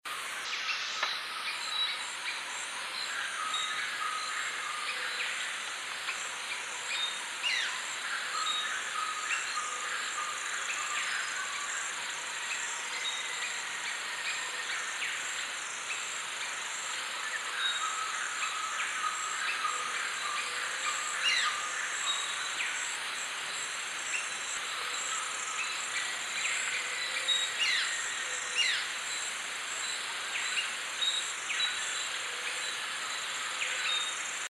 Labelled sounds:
Ochre-bellied Flycatcher (Mionectes oleagineus)
- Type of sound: subsong
- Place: Igarapé Buritizal, Ilha do Curuá, Arquipélago do Bailique, Macapá, Amapá, Brazil
- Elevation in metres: 20
- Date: 1996-11-15 6:17
- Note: DCB 122-20e